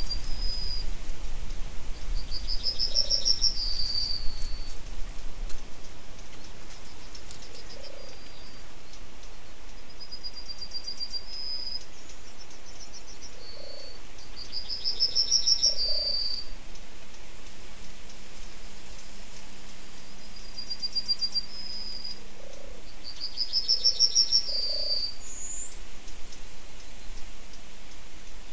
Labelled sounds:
Yellowhammer (Emberiza citrinella)
- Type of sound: song